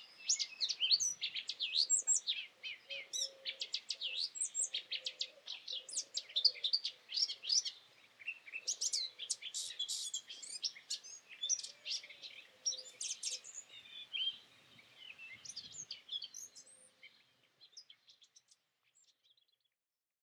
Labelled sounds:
Eurasian Blackcap (Sylvia atricapilla)